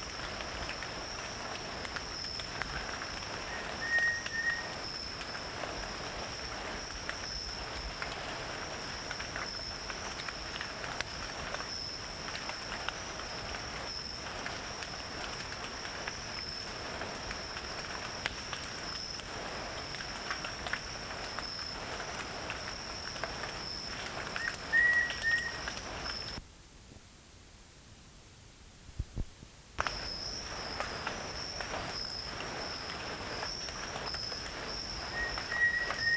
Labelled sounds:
Yellow-breasted Antpitta (Grallaria flavotincta)
- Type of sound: song